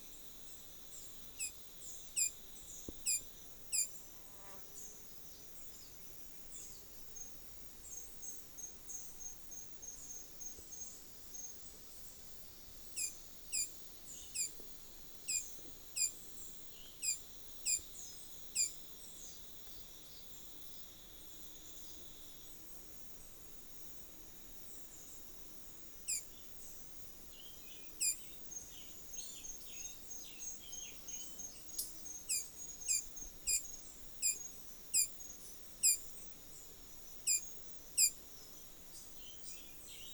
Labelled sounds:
Versicolored Emerald (Chrysuronia versicolor)
- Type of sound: song